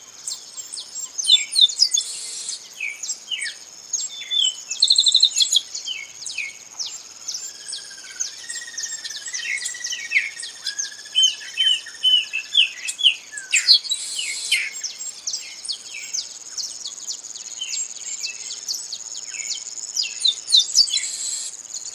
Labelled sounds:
Chestnut-capped Blackbird (Chrysomus ruficapillus)
- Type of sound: song
- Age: adult
- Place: Firminópolis, Goiás, Brazil
- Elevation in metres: 600
- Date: 2022-03-18 6:21